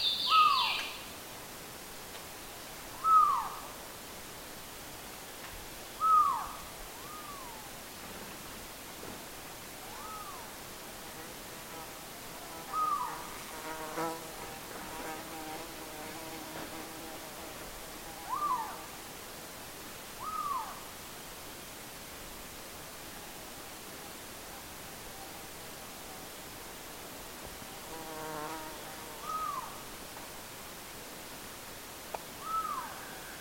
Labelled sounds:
Bar-tailed Trogon (Apaloderma vittatum)
- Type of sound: call